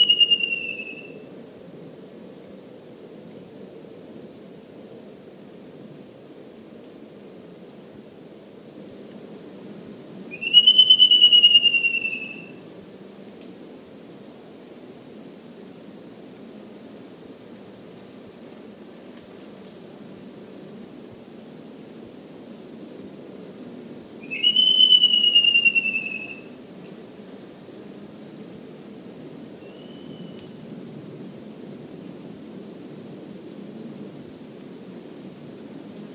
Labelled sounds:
Slaty-crowned Antpitta (Grallaricula nana)